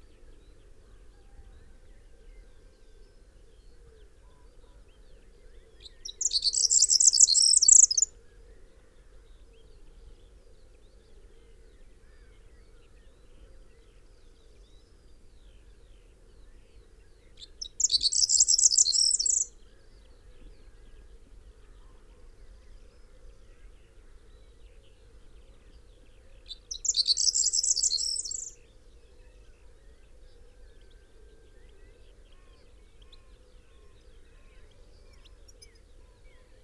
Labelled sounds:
Corn Bunting (Emberiza calandra)